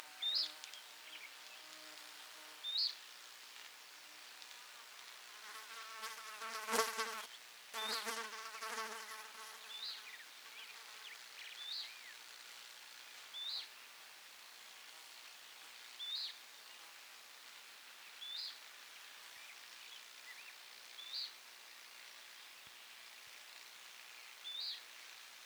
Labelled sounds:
Western Wood Pewee (Contopus sordidulus)
- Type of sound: song
- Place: Mount Byrant, Klamath County, Oregon, United States
- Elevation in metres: 1500
- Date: 2022-06-02 12:12